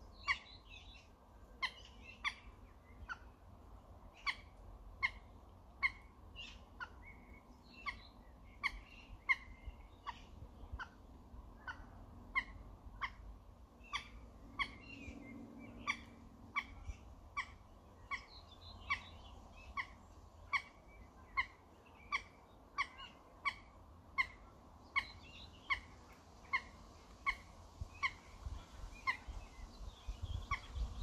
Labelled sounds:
Common Moorhen (Gallinula chloropus)
- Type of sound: call